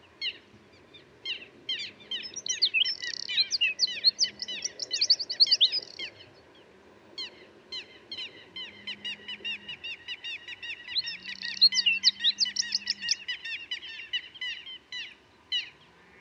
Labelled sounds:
Whinchat (Saxicola rubetra)
- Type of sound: song